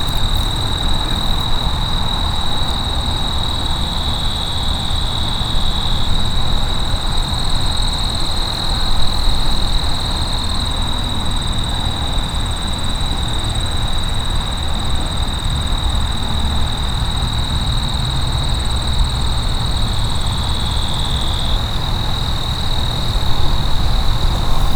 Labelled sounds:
Four-spotted tree cricket (Oecanthus quadripunctatus)
- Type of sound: calling song
- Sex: male
- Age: adult
- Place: Croton Point Park, Croton-on-Hudson, Westchester County, New York, United States
- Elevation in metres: 30
- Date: 2023-09-22 15:19
- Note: Windy and partly cloudy. Ambient temperature may not reflect cricket's temperature